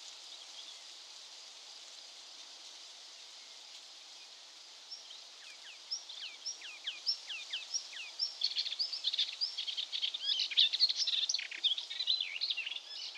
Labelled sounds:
Melodious Warbler (Hippolais polyglotta)
- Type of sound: song